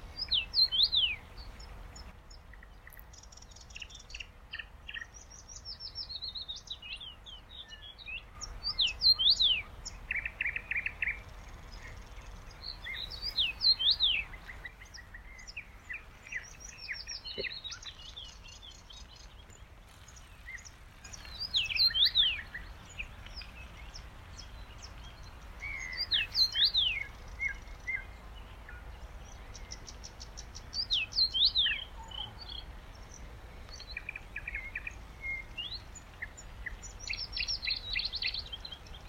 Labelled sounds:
Common Rosefinch (Carpodacus erythrinus)
- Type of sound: song